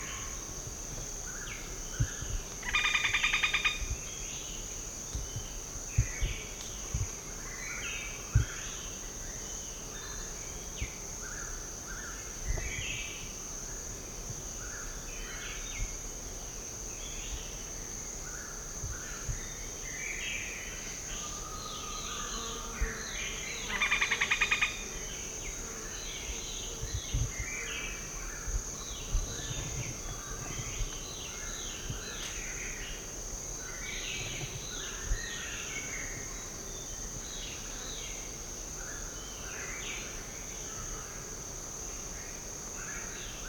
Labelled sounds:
Common Flameback (Dinopium javanense)
- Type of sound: call
- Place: Boeng Char, Sambour, Kratié Province, Cambodia
- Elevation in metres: 60
- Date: 2018-05-13 08:00